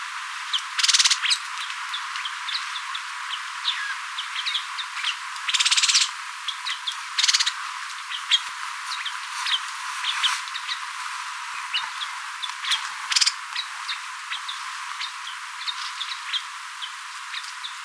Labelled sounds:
White-breasted Parrotbill (Psittiparus ruficeps)
- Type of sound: call
- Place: below Lama Camp, north slope, India
- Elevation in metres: 2100
- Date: 2024-02-23 15:00